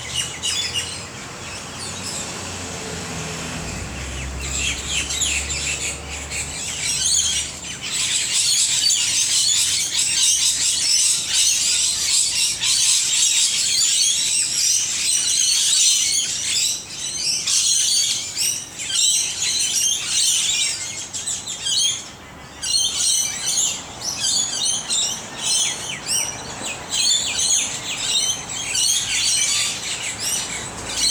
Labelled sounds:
Common Myna (Acridotheres tristis)